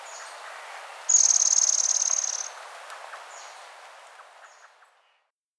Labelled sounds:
White-sided Flowerpiercer (Diglossa albilatera)
- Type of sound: song
- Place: Cabañas San Isidro, Cosanga, Napo, Ecuador
- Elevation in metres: 2100
- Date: 2017-09-16 14:30
- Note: same ind. as XC386751